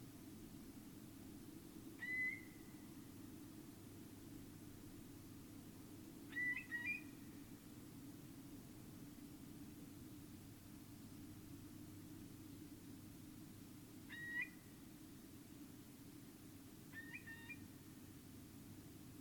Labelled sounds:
Eurasian Curlew (Numenius arquata)
- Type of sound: nocturnal flight call
- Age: adult
- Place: Ireland (near Waterford), Kilkenny, County Kilkenny, Ireland
- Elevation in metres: 40
- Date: 2021-03-22 02:41
- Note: Good passage of Curlews throughout the night, particularly from ~ 1am - 6am. This sequence of calls proved to be the clearest and most visually pleasing spectrogram of the lot!